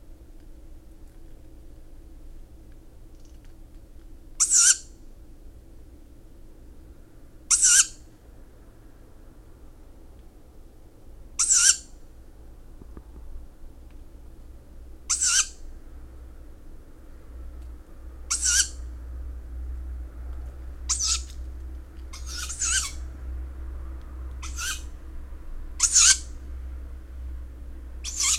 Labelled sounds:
Tawny Owl (Strix aluco)
- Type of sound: begging call